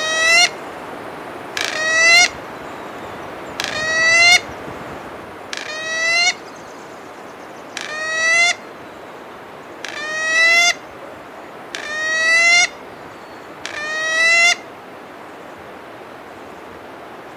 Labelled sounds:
Black-billed Mountain Toucan (Andigena nigrirostris)
- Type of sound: song